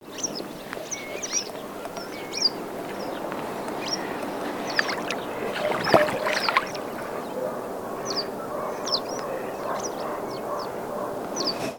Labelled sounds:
Western Yellow Wagtail (Motacilla flava)
- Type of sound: call
- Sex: male
- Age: adult
- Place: Salekhard, Priuralsky District, Yamalo-Nenetskiy, Russian Federation
- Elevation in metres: 10
- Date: 2018-06-07 11:00
- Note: Male without supercilium